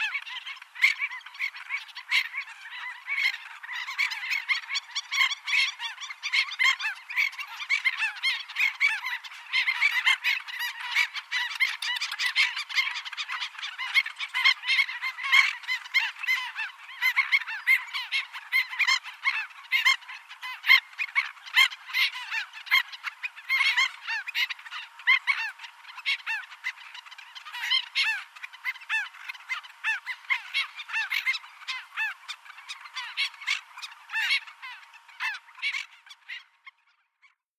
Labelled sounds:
Black-necked Stilt (Himantopus mexicanus)